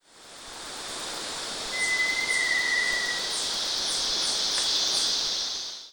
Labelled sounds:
Little Tinamou (Crypturellus soui)
- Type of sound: song
- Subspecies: harterti
- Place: Rio Silanche, Pedro Vicente Maldonado, Pichincha, Ecuador
- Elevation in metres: 400
- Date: 2015-02-20 16:30
- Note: Many thanks to Dan Lane for the identification. Sennheiser ME66 + K6 + FEL 3.5 MX + Sony PCM-M10; low-pass filter (3000Hz, 6dB), lo-cut filter (1000Hz, 6dB) and fade in/fade out with Audacity